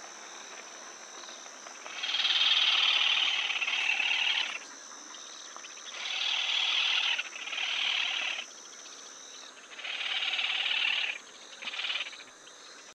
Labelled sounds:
White-throated Crake (Laterallus albigularis)
- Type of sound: song